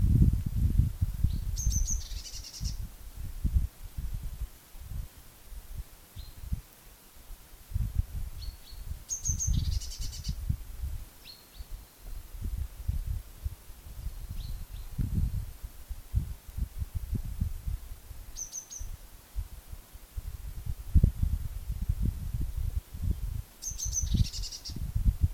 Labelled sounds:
Eurasian Blue Tit (Cyanistes caeruleus)
- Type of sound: call
- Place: Léguevin, Haute-Garonne, Occitanie, France
- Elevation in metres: 200
- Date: 2020-11-02 12:00